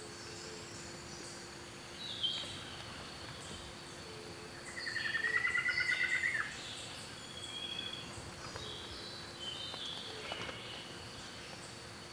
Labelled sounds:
Rusty-breasted Antpitta (Grallaricula ferrugineipectus)
- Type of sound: song